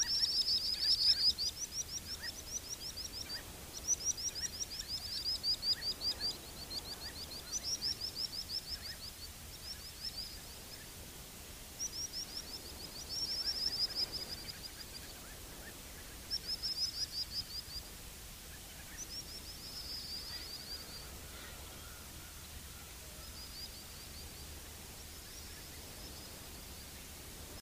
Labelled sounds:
Common Sandpiper (Actitis hypoleucos)
- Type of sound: call